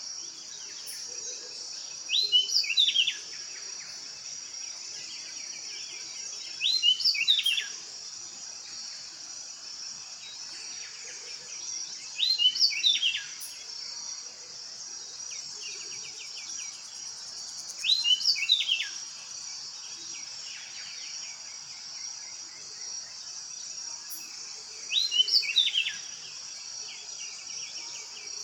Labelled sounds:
Rufous-breasted Wren (Pheugopedius rutilus)
- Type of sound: song